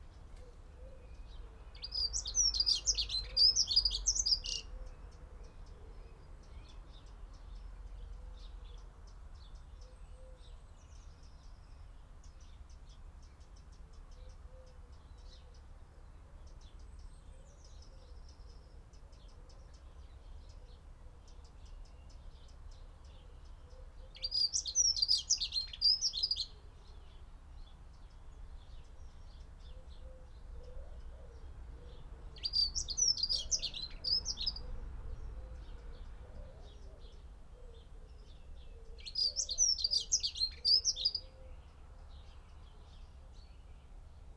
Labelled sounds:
Dunnock (Prunella modularis)
- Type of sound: song
- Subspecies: occidentalis
- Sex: male
- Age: adult
- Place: Ryedale District (near Helperthorpe), North Yorkshire, England, United Kingdom
- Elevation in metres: 80
- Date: 2023-02-06 08:24